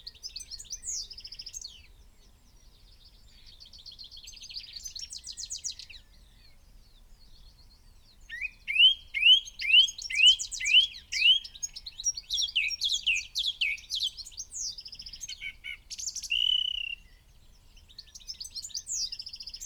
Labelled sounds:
Song Thrush (Turdus philomelos)
- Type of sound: song